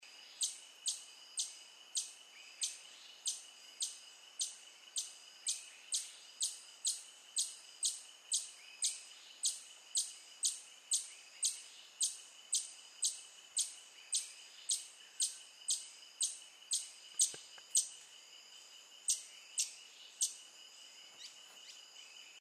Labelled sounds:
Long-tailed Hermit (Phaethornis superciliosus)
- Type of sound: song
- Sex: male
- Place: Brownsweg, Brokopondo, Suriname
- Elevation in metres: 500
- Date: 2017-11-15 11:52